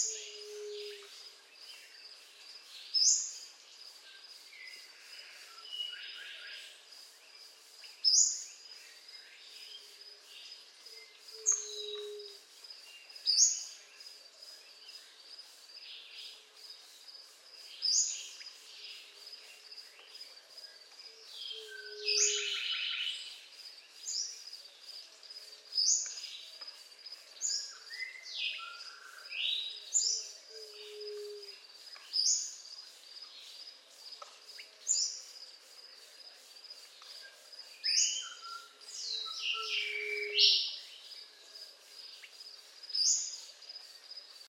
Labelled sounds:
Pacific-slope Flycatcher (Empidonax difficilis)
- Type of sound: call